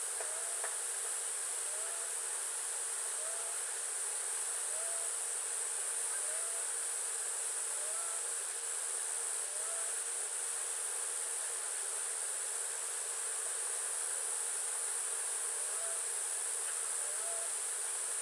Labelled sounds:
Common Ground Dove (Columbina passerina)
- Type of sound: song